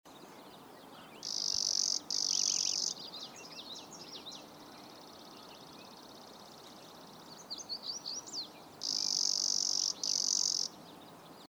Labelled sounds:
Clay-colored Sparrow (Spizella pallida)
- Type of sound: song
- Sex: male
- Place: Revelstoke, Columbia-Shuswap, British Columbia, Canada
- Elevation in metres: 440
- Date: 2017-06-13 08:00